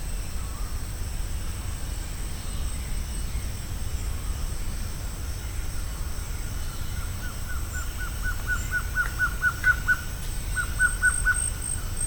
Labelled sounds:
Gartered Trogon (Trogon caligatus)
- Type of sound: song